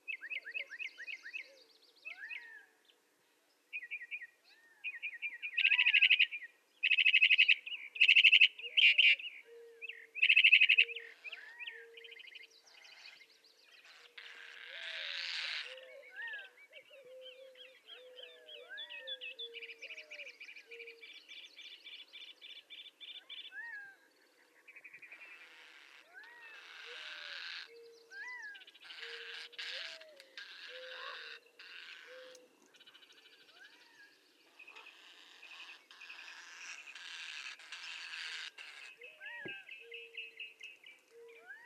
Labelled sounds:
Northern Mockingbird (Mimus polyglottos)